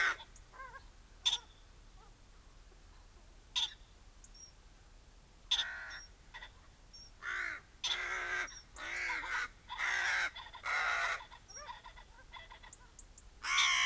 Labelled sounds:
Carrion Crow (Corvus corone)